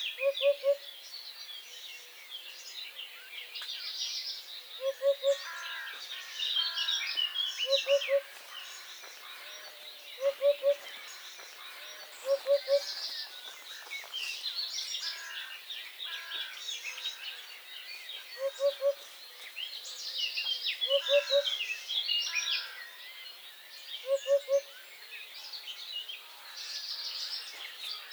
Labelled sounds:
Eurasian Hoopoe (Upupa epops)